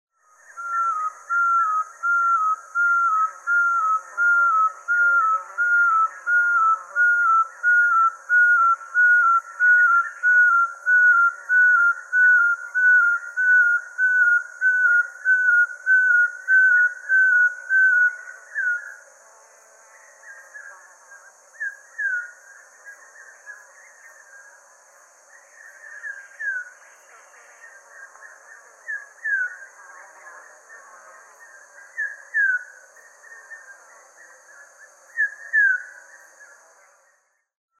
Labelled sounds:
Olive Long-tailed Cuckoo (Cercococcyx olivinus)
- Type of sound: song
- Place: Mad Man's crossing, Jimbe drainage, North-western province, Zambia
- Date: 2019-09-22 18:00
- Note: Long call and song